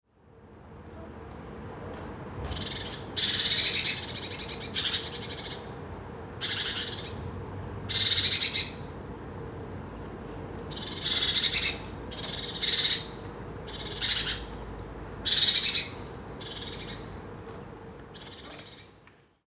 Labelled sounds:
Great Tit (Parus major)
- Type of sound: call
- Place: Walheim, Baden-Württemberg, Germany
- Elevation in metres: 180
- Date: 2015-09-19
- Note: Early morning in village